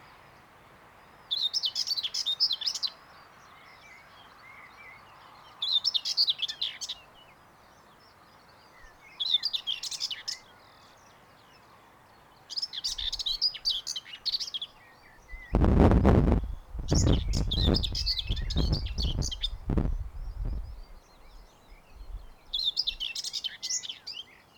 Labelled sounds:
Common Whitethroat (Curruca communis)
- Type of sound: song